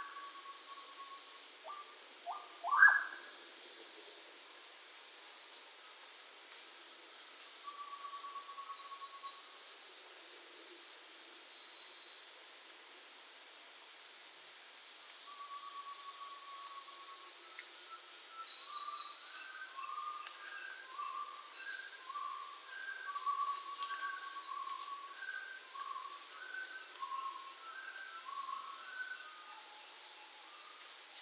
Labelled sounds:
Amazonian Pygmy Owl (Glaucidium hardyi)
- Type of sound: song